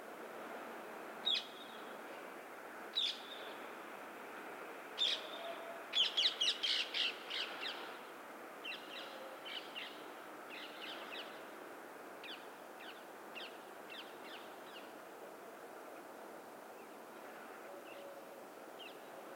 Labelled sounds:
Rose-ringed Parakeet (Psittacula krameri)
- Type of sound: flight call
- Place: IJsselstein, IJsselstein, Utrecht, Netherlands
- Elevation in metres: 0
- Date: 2020-04-15 07:20
- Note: Possibly same bird as in XC561983